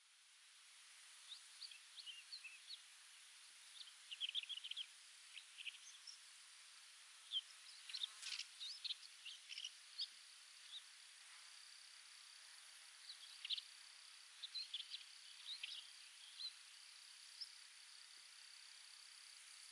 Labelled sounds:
Red-backed Shrike (Lanius collurio)
- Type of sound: song
- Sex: male
- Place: Mont Mourex, Gex, Ain, France
- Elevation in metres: 750
- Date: 2015-07-02 09:30
- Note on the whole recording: Faint song by male on breeding grounds. Juveniles begging in background